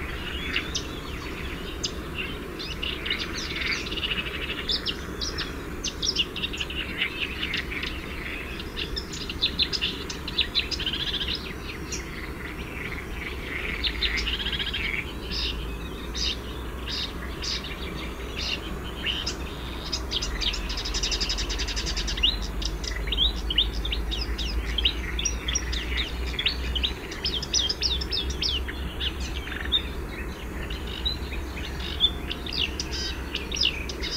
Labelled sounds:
Marsh Warbler (Acrocephalus palustris)
- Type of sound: song